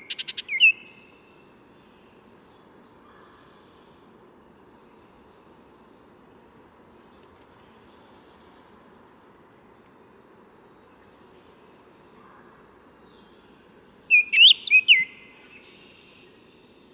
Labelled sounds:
Baltimore Oriole (Icterus galbula)
- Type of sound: song